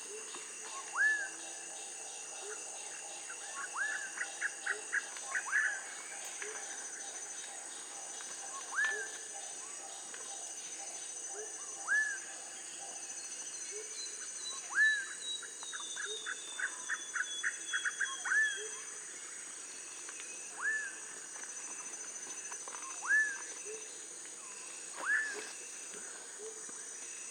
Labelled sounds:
Western Oriole (Oriolus brachyrynchus)
- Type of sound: song